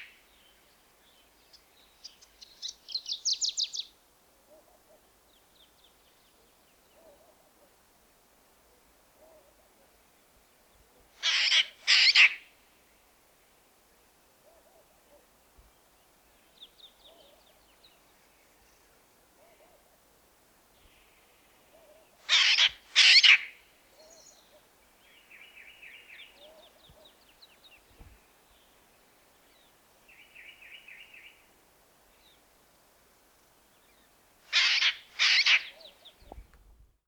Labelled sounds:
Hartlaub's Spurfowl (Pternistis hartlaubi)
- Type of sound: call